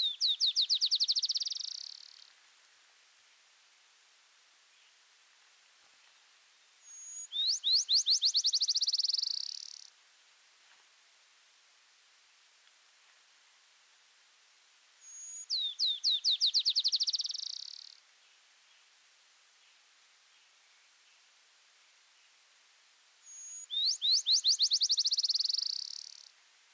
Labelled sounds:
Black-chinned Sparrow (Spizella atrogularis)
- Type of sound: song